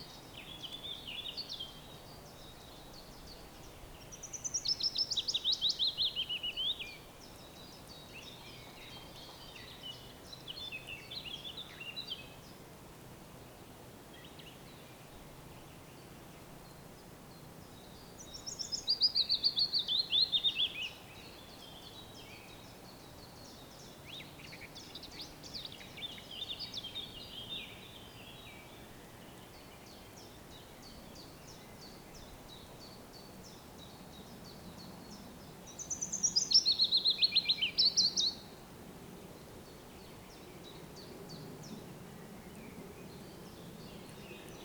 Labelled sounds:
Willow Warbler (Phylloscopus trochilus)
- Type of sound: song